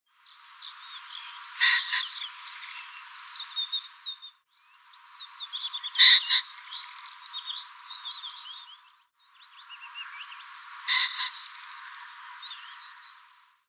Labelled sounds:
Common Pheasant (Phasianus colchicus)
- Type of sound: call
- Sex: male
- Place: Fieler Moor, Dithmarschen, Schleswig-Holstein, Germany
- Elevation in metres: 0
- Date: 2013-04-25 05:50
- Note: In former bogland with ditches, reeds and wet meadows. Long pauses (omitted) between the calls